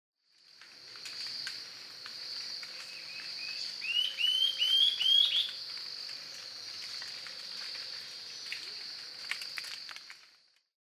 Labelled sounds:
Olivaceous Flatbill (Rhynchocyclus olivaceus)
- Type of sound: flight call, song
- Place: Rio Branco, Acre, Brazil
- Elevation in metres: 200
- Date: 2013-07-14 09:00